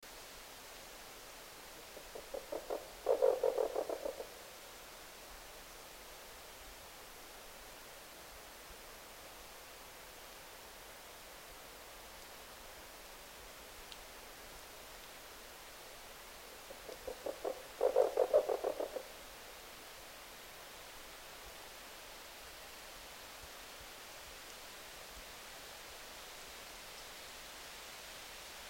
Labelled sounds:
Rusty-barred Owl (Strix hylophila)
- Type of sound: song
- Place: ADAMI, Parque Nacional das Araucárias, Ponte Serrada, Santa Catarina, Brazil
- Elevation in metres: 1115
- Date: 2009-05-23